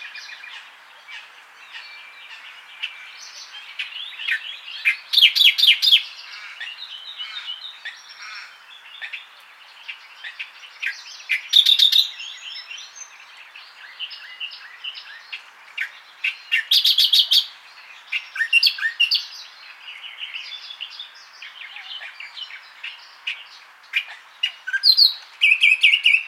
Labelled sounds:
Australian Reed Warbler (Acrocephalus australis)
- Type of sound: song